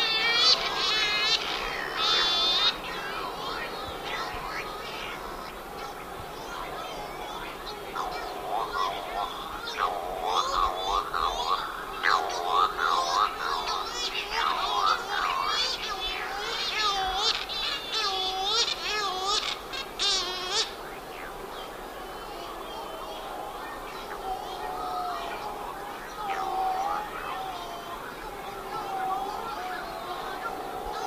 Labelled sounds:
Scopoli's Shearwater (Calonectris diomedea)
- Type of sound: song